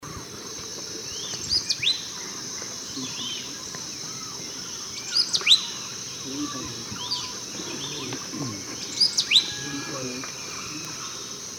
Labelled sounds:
White-lored Euphonia (Euphonia chrysopasta)
- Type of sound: call
- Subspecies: chrysopasta
- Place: Sucumbíos: 'La Selva Jungle Lodge', n bank Río Napo, Ecuador
- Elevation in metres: 230
- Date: 1992-09-09 06:15